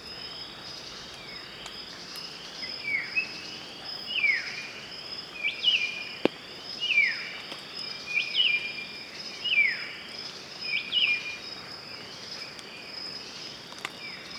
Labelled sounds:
Black-faced Monarch (Monarcha melanopsis)
- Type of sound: song